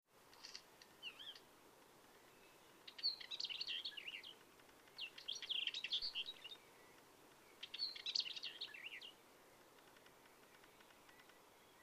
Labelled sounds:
Northern Wheatear (Oenanthe oenanthe)
- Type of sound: song
- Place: Karlshaga, Tibro, Västergötland, Sweden
- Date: 2008-04-30